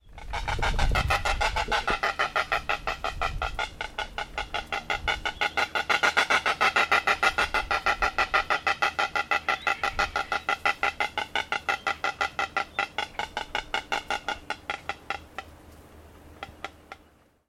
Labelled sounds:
Red-footed Booby (Sula sula)
- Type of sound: call
- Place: Isla Genovesa, Galapagos, Ecuador
- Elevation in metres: 40
- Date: 2016-07-30 16:00
- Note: Adult bird on nest in mangroves on beach